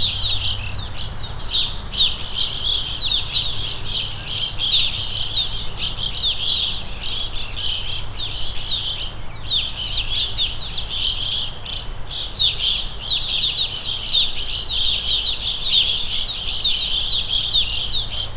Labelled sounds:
Evening Grosbeak (Hesperiphona vespertina)
- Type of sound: song